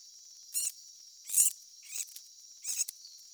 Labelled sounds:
Jamaican Fruit-eating Bat (Artibeus jamaicensis)
- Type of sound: social call
- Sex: female
- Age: adult
- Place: La Virgen, Sarapiqui, Heredia Province, Costa Rica
- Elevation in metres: 60
- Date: 2014-01-07 19:30
- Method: in the hand
- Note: Sound recorded is a distress call